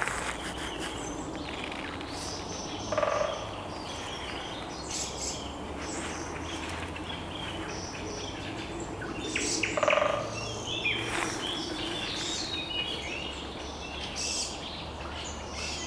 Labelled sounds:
Great Spotted Woodpecker (Dendrocopos major)
- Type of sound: drumming